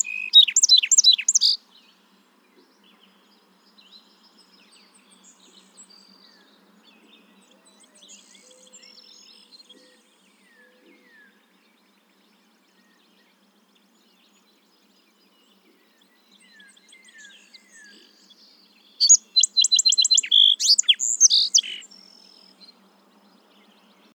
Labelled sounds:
Song Sparrow (Melospiza melodia)
- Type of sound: song